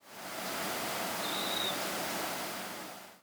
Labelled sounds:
Dunlin (Calidris alpina)
- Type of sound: flight call, nocturnal flight call
- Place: Luz de Tavira (near Luz (Luz de Tavira)), Tavira, Faro, Portugal
- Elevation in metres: 40
- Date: 2023-08-09 04:45